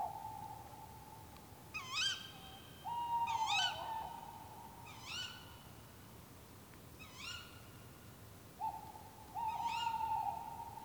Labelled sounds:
Tawny Owl (Strix aluco)